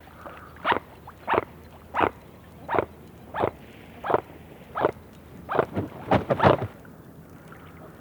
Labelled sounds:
Mute Swan (Cygnus olor)
- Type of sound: call
- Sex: male
- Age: adult
- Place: near Capheaton, Northumberland, England, United Kingdom
- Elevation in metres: 190
- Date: 2016-01-01 09:00
- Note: series of calls ending in wingflap as male met female. Note similarity to XC728387, same location, different year